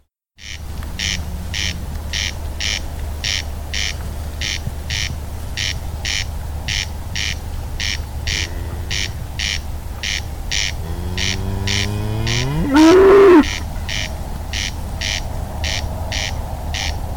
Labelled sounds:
Corn Crake (Crex crex)
- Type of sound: call
- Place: Eldernell, Nene Washes, Cambridgeshire, United Kingdom
- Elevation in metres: 0
- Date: 2018-05-31 22:30